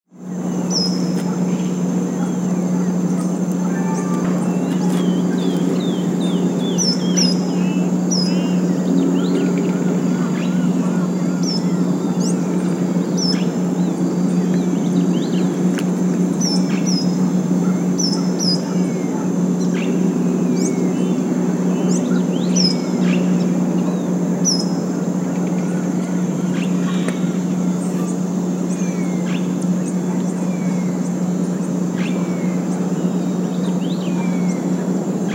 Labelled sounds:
Blue-backed Tanager (Cyanicterus cyanicterus)
- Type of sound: call, flight call
- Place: MUSA, Manaus, Amazonas, Brazil
- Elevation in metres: 120
- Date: 2017-09-28 06:30
- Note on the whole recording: Calls from a female in response to playback. Perched at highest branches of trees around tower at 30m or so. Flight calls at 2:53 (when metal in tower flexes)